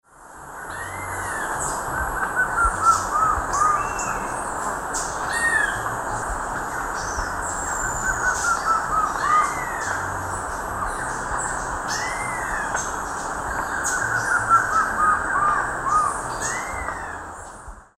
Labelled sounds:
Black-throated Trogon (Trogon rufus)
- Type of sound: call
- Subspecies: cupreicauda
- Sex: male
- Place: Esmeraldas: Playa de Oro, village and vicinity, Río Santiago, Ecuador
- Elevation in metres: 60
- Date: 1997-06-13